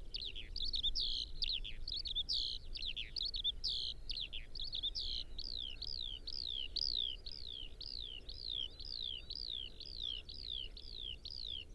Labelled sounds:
Eurasian Skylark (Alauda arvensis)
- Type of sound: song